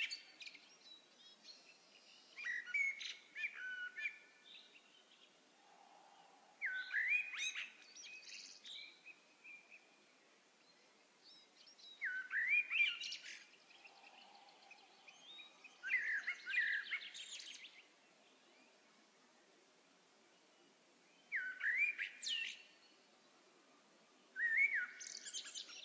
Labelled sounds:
Common Blackbird (Turdus merula)
- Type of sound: song